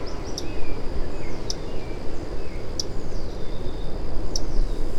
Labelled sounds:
Common Tody-Flycatcher (Todirostrum cinereum)
- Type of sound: call
- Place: Puntarenas, Costa Rica
- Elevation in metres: 1400
- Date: 2013-05-28 06:48